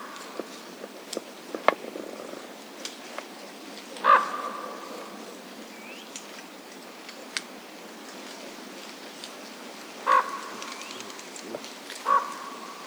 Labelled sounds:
Northern Raven (Corvus corax)
- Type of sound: flight call